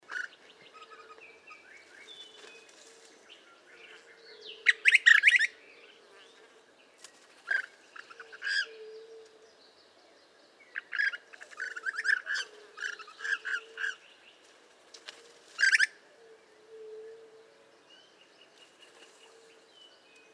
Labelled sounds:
Brown-crested Flycatcher (Myiarchus tyrannulus)
- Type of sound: call, interaction calls
- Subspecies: magister
- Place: Parque La Colorada, Álamos, Sonora, Mexico
- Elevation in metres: 500
- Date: 2018-07-25 06:38